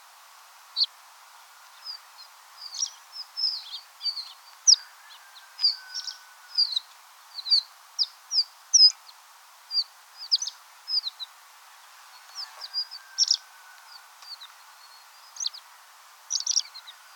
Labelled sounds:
Horned Lark (Eremophila alpestris)
- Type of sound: call
- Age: adult
- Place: Wittmann, Maricopa County, Arizona, United States
- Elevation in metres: 460
- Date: 2019-12-13 12:35